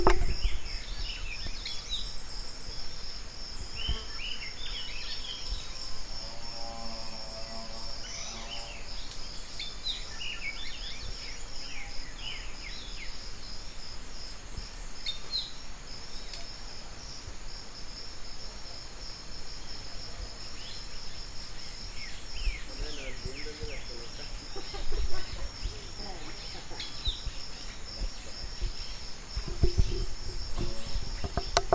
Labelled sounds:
Striolated Manakin (Machaeropterus striolatus)
- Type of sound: song
- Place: vereda Pajonal, Anorí, Antioquia, Colombia
- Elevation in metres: 1100
- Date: 2016-04-06 10:00
- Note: One individual heard on forest interior of foothill forest probably on understory. This is a different individual as XC387469. Amplified (6 db). Recording distance was probably 10 meters